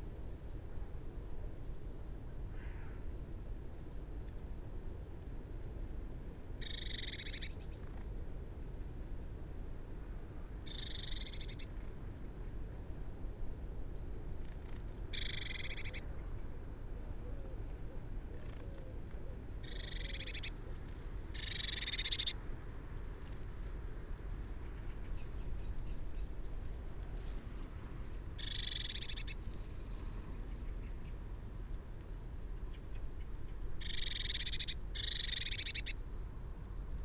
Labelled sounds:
Eurasian Blue Tit (Cyanistes caeruleus)
- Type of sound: call